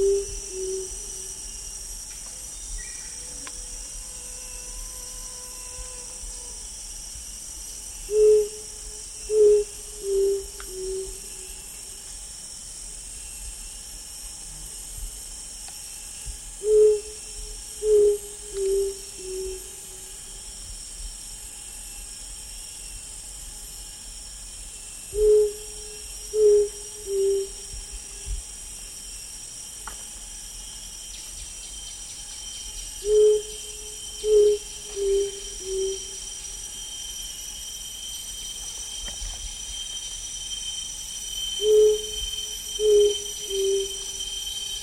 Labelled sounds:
Short-toed Coucal (Centropus rectunguis)
- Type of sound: song